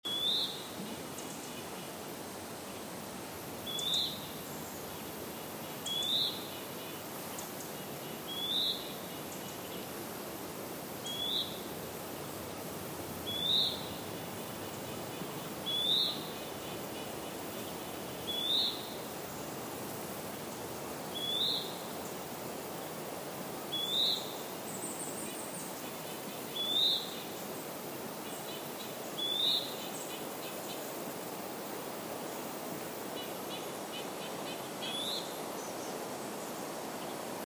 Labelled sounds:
Western Wood Pewee (Contopus sordidulus)
- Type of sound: call
- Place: Maupin, Wasco County, Oregon, United States
- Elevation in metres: 1000
- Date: 2016-07-17 8:44